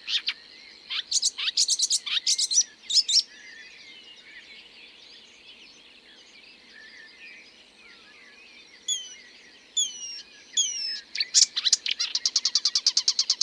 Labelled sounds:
Marsh Warbler (Acrocephalus palustris)
- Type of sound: song